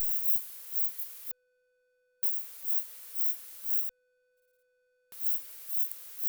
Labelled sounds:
Corsican Bush-cricket (Rhacocleis corsicana)
- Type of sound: calling song
- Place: Corsica, Col de Bavella, 10VIII2006, France
- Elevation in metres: 1300
- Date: 2006-08-11 01:47